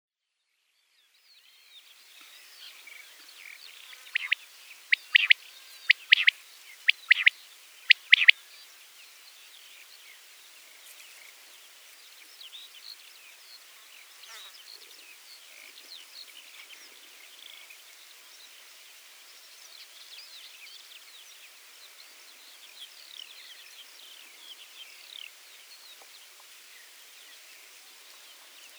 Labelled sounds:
Common Quail (Coturnix coturnix)
- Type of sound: song
- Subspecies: coturnix
- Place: Korgalzhyn region, Akmola, Kazakhstan
- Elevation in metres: 316
- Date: 2013-05-17 13:00